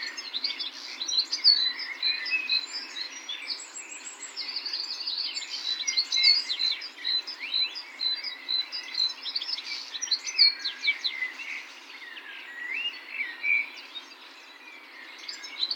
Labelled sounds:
European Goldfinch (Carduelis carduelis)